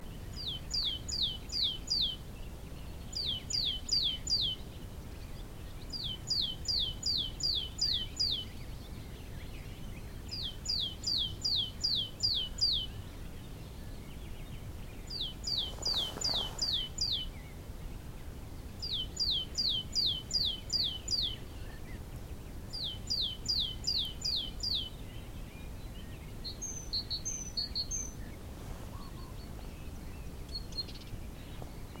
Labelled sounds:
Great Tit (Parus major)
- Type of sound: song
- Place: Verden (near Langwedel), Lower Saxony, Germany
- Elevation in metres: 20
- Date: 2014-05-01 07:30